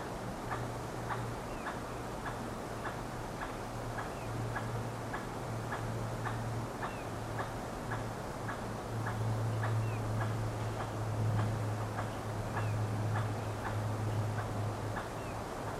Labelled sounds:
White-throated Toucanet (Aulacorhynchus albivitta)
- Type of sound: song